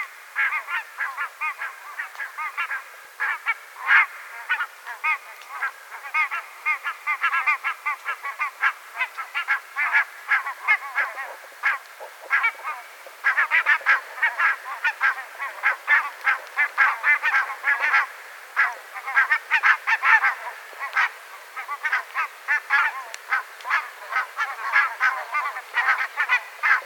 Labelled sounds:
Barnacle Goose (Branta leucopsis)
- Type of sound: flight call